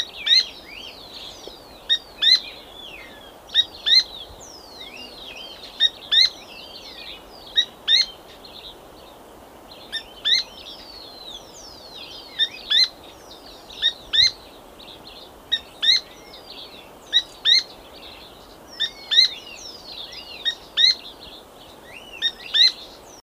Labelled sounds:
Azara's Spinetail (Synallaxis azarae)
- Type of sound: song